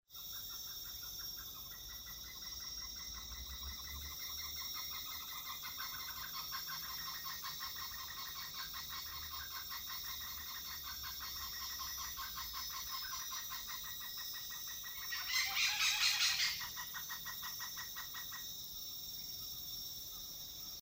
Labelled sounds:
Oriental Pied Hornbill (Anthracoceros albirostris)
- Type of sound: call, song
- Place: Khao Yai National Park, Nakhon Ratchasima, Thailand
- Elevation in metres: 750
- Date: 2017-07-21 15:35